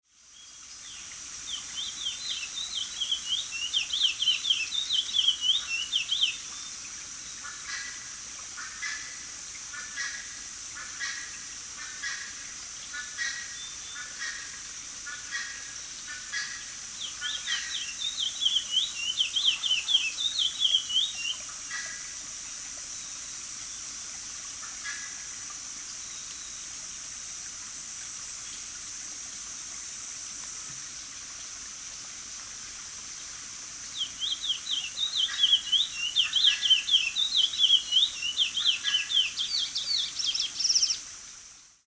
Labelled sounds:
Chestnut-bellied Seed Finch (Sporophila angolensis)
- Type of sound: song
- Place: Rio Verde, Rio Verde, Goiás, Brazil
- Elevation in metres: 750
- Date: 2014-10-28 10:00